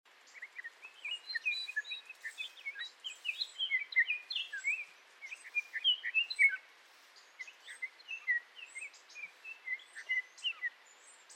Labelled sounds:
Scott's Oriole (Icterus parisorum)
- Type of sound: subsong
- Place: Portal, Arizona, United States
- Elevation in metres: 1400
- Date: 2013-09-15 09:11
- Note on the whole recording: subsong from top of tall cypress; another in background; loud stream as background hiss but still a quite useful recording